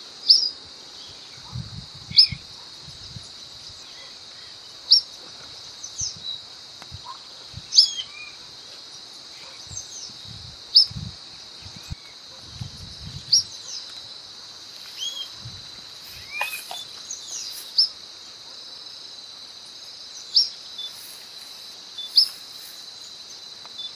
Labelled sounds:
Scarlet Flycatcher (Pyrocephalus rubinus)
- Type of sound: call